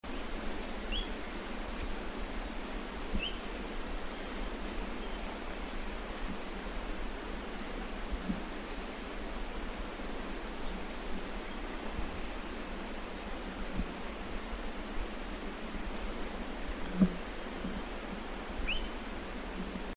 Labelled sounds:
Drab-breasted Bamboo Tyrant (Hemitriccus diops)
- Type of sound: call
- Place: Monte Alegre, Telêmaco Borba, Paraná, Brazil
- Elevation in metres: 850
- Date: 2011-10-01 08:00